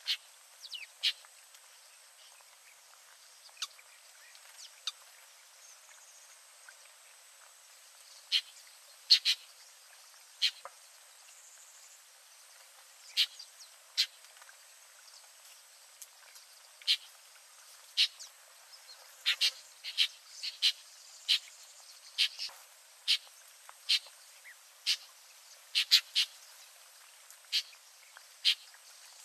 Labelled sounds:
Black-headed Weaver (Ploceus melanocephalus)